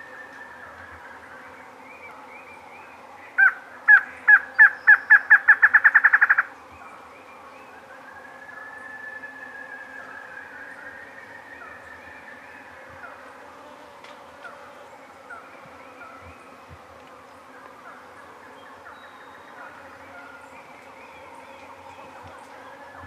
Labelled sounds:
Natterer's Slaty Antshrike (Thamnophilus stictocephalus)
- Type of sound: song